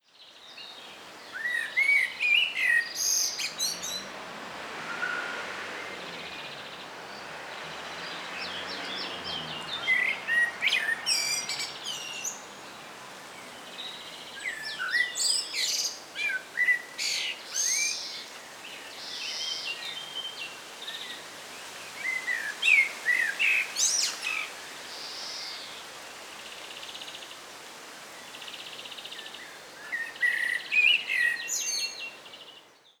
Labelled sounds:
Common Blackbird (Turdus merula)
- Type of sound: song
- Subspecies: azorensis
- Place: São José (near Ponta Delgada), Ponta Delgada, Azores, Portugal
- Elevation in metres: 40
- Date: 2015-07-01 12:00
- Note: In a city park. Same bird as XC255794. High-pass filtered (500Hz, 6dB)